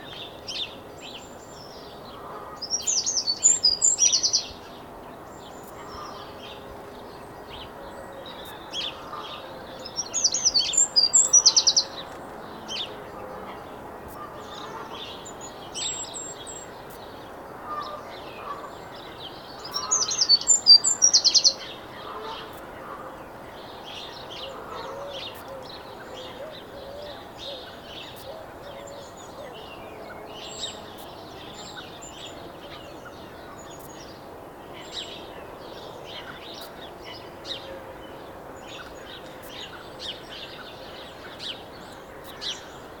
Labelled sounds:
Eurasian Wren (Troglodytes troglodytes)
- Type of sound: subsong
- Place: Great Britain (near Saint Mellons), Cardiff, Wales, United Kingdom
- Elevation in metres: 10
- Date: 2021-01-15 08:40